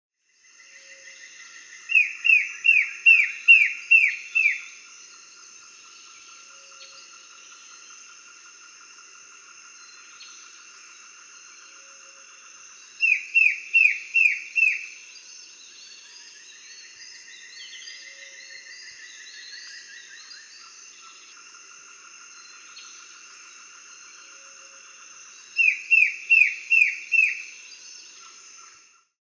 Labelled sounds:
Black-headed Antbird (Percnostola rufifrons)
- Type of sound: song
- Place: Mozeskreek area, W Suriname, Suriname
- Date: 2014-03-10 06:30